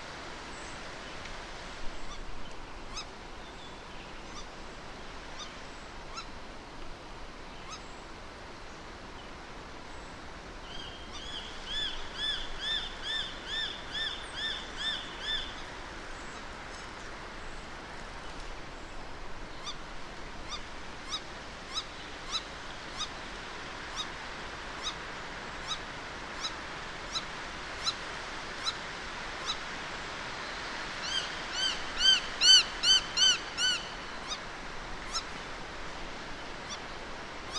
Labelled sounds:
Collared Sparrowhawk (Accipiter cirrocephalus)
- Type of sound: call